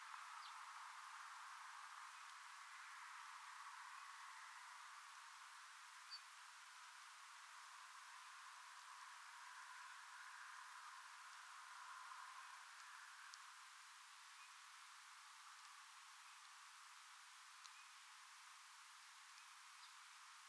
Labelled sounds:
Ortolan Bunting (Emberiza hortulana)
- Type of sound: nocturnal flight call
- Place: Albussac, Corrèze, Nouvelle-Aquitaine, France
- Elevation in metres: 440
- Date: 2020-09-10 04:36